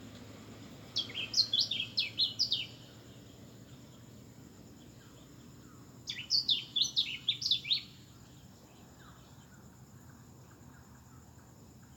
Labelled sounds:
Lemon-bellied Flyrobin (Microeca flavigaster)
- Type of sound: dawn song
- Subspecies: flavigaster
- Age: adult
- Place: Nightcliff, Darwin Municipality, Northern Territory, Australia
- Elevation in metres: 10
- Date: 2022-02-18 06:02